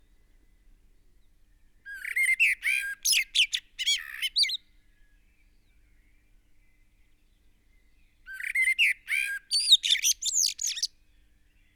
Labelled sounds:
Common Blackbird (Turdus merula)
- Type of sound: song
- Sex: male
- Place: Ryedale District (near Helperthorpe), North Yorkshire, England, United Kingdom
- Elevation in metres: 80
- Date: 2015-05-10 04:15
- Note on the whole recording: Blackbird song .. not filtered ... parabolic